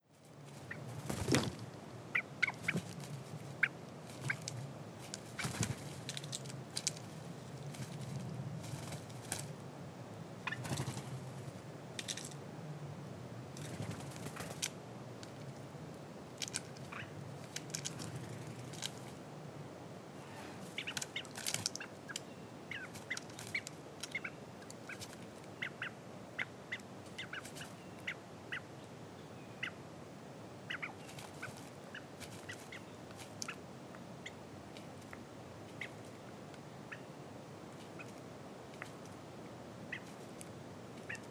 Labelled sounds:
Siberian Jay (Perisoreus infaustus)
- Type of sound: call, various calls, wing flutter
- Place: Stor-Bränntjärnmyran, Vindeln Municipality, Västerbottens län, Sweden
- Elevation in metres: 220
- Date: 2021-10-11 10:00